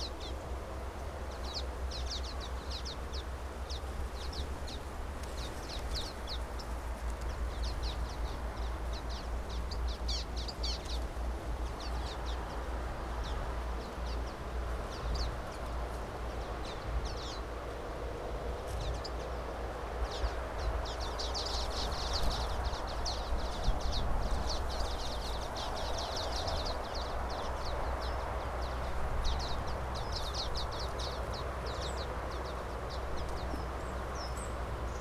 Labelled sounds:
Common Waxbill (Estrilda astrild)
- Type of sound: call